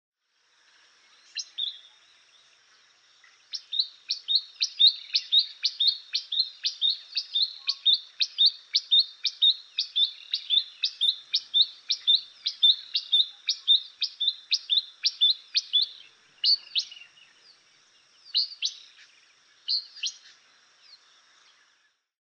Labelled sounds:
Red-faced Cisticola (Cisticola erythrops)